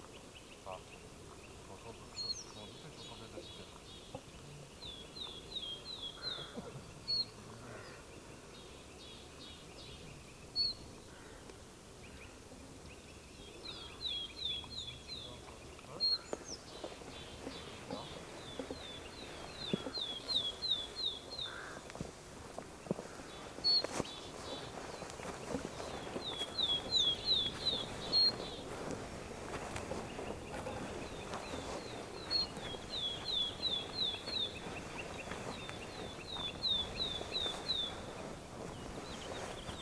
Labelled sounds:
Common Chiffchaff (Phylloscopus collybita)
- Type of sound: call